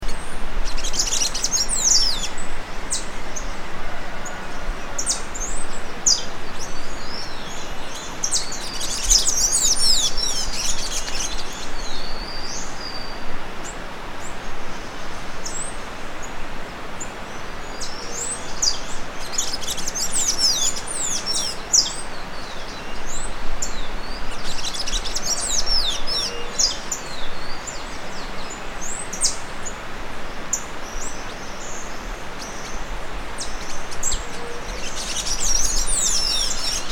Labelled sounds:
Golden-chevroned Tanager (Thraupis ornata)
- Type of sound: song
- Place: Waldenor (West REGUA), RJ, Brazil
- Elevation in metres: 300
- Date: 2014-09-27 10:07